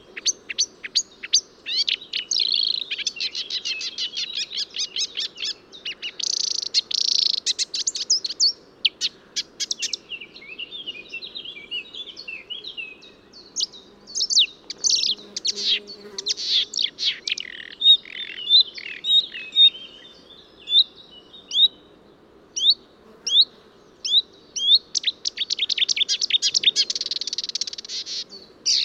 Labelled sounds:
Marsh Warbler (Acrocephalus palustris)
- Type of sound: song